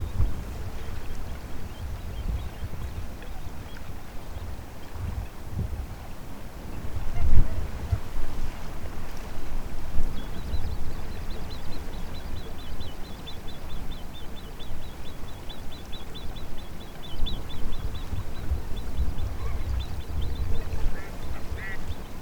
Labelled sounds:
Western Grebe (Aechmophorus occidentalis)
- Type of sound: begging call
- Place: Hope Lake, Glacier County, Montana, United States
- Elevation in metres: 1200
- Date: 2016-09-11 13:26